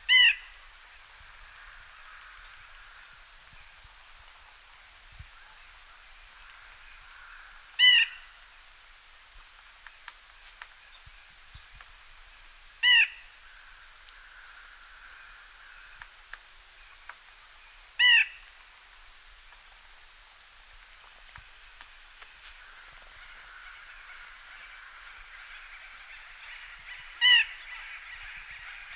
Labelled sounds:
White-breasted Nuthatch (Sitta carolinensis)
- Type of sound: call